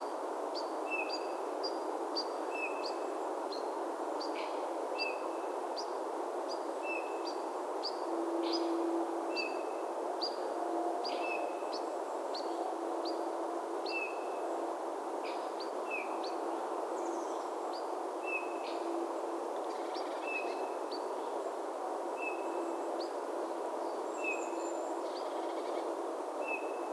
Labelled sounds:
Eurasian Bullfinch (Pyrrhula pyrrhula)
- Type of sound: call
- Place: Siebentischwald, Augsburg, Bavarian Swabia, Bavaria, Germany
- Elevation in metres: 500
- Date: 2014-08-25 08:00